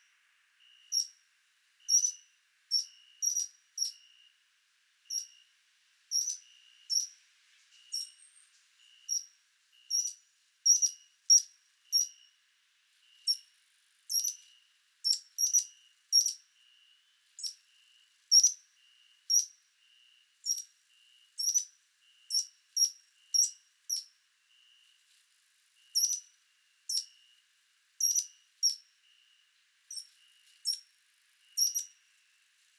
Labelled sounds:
Blue-throated Mountaingem (Lampornis clemenciae)
- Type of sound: call